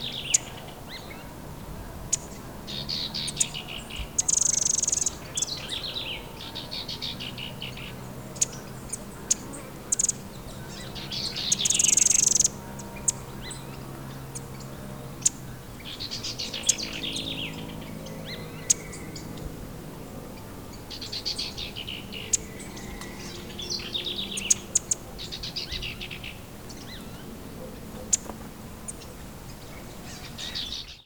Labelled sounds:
Hooded Tanager (Nemosia pileata)